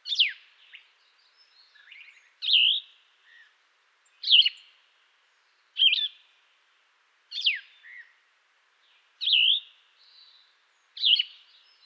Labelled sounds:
Plumbeous Vireo (Vireo plumbeus)
- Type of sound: song